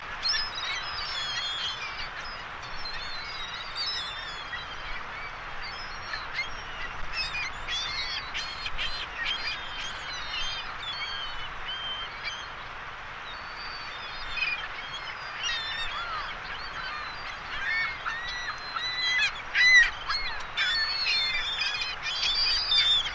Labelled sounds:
Ring-billed Gull (Larus delawarensis)